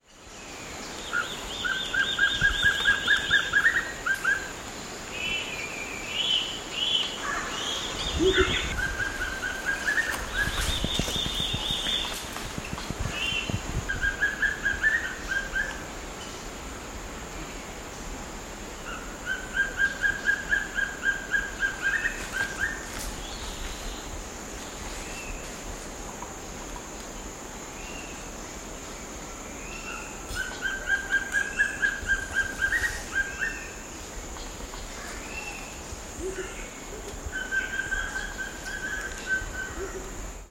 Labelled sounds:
Wing-barred Piprites (Piprites chloris)
- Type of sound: song
- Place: Rio Grande forest reserve, Bolívar, Venezuela
- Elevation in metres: 160
- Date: 2015-02-02 00:00